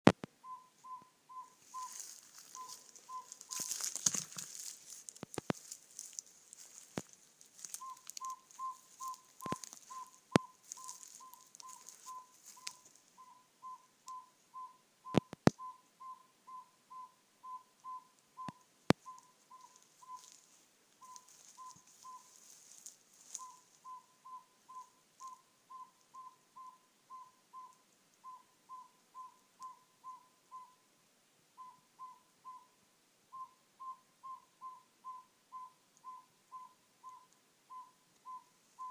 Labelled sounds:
Unspotted Saw-whet Owl (Aegolius ridgwayi)
- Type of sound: call
- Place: Parque Nacional Volcan Baru, Boquete, Chiriqui, Panama
- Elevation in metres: 3300
- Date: 2013-12-10 23:50
- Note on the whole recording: Clear night sky with ~1/2 moon. Bird began unsolicited calling around 23:45. Playback then used to confirm species and the bird responded by flying closer and increasing the speed of its call. File converted from m4a to mp3 (recorded on iphone 5 default voice memos app). To my knowledge, this would be only the second record of this species in Panama- with the first being a bird banded in 1965